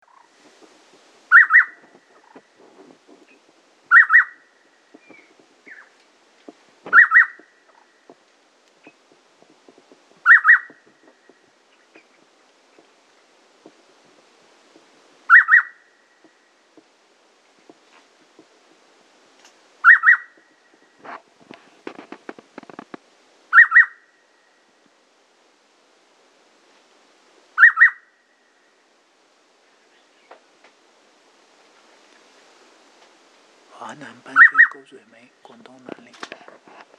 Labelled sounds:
Grey-sided Scimitar Babbler (Erythrogenys swinhoei)
- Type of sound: call
- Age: adult
- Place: Shaoguan Shi, Guangdong Sheng, China
- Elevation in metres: 950
- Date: 2022-03-02 09:30